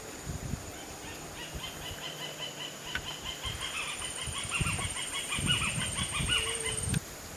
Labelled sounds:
Roadside Hawk (Rupornis magnirostris)
- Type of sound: song
- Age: adult
- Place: PN Iguacu, Parana state, Brazil
- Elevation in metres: 220
- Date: 2023-11-21 15:15
- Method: in the hand